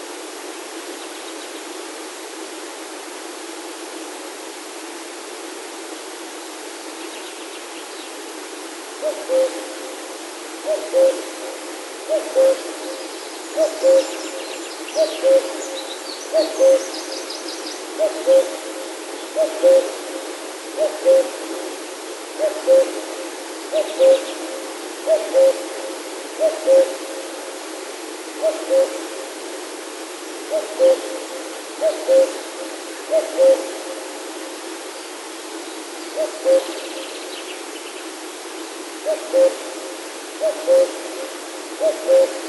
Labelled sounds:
Common Cuckoo (Cuculus canorus)
- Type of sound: song